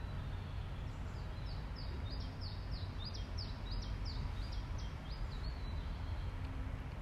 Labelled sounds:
Common Chiffchaff (Phylloscopus collybita)
- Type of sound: song
- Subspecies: tristis
- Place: Gamla begravningsplatsen, Malmö, Malmö Municipality, Skåne län, Sweden
- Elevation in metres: 0
- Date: 2020-06-09 09:30